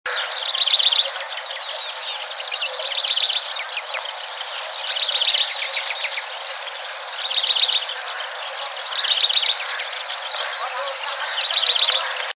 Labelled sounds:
Yellow-bellied Prinia (Prinia flaviventris)
- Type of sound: song
- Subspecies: delacouri
- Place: North of Inle Lake, Myanmar
- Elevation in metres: 900
- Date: 2018-04-10 07:30